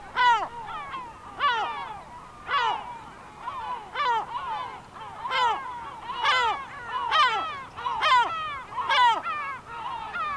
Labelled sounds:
Yellow-legged Gull (Larus michahellis)
- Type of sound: call, flight call
- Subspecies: michahellis
- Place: Iles du Frioul, Marseille, Bouches-du-Rhône, Provence-Alpes-Côte d'Azur, France
- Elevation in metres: 10
- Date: 2015-12-05 11:20
- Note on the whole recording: Territorial birds calling in flight